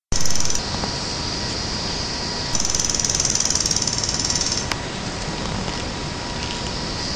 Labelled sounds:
Yellow-headed Manakin (Chloropipo flavicapilla)
- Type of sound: song
- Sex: male
- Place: DMI Agualinda, Apia, Risaralda, Colombia
- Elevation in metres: 2100
- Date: 2013-07-17 14:00